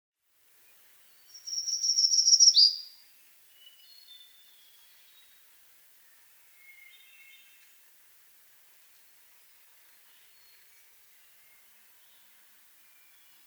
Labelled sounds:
Black-throated Green Warbler (Setophaga virens)
- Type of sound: song
- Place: Cutler Coast Unit Preserve, Cutler, Washington County, Maine, United States
- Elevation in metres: 30
- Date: 2012-05-21 07:10